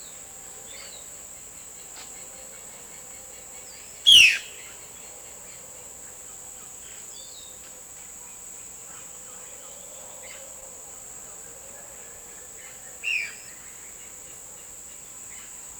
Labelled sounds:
Violaceous Jay (Cyanocorax violaceus)
- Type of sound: call